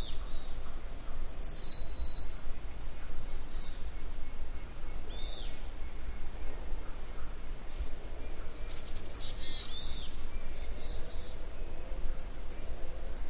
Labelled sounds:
Brown Creeper (Certhia americana)
- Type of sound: song